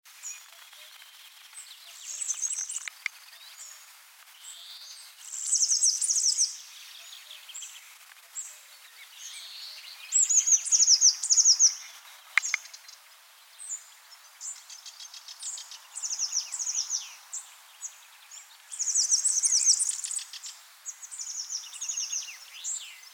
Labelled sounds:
European Serin (Serinus serinus)
- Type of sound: song
- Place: Campiña (near Virgen de la Cabeza), Jaén, Andalucía, Spain
- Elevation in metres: 600
- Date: 2013-05-25 09:00